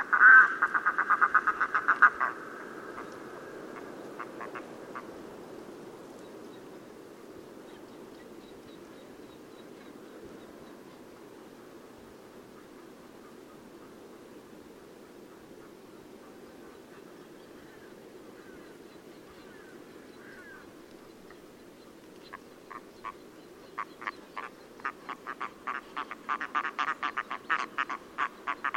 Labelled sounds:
Red-throated Loon (Gavia stellata)
- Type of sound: flight call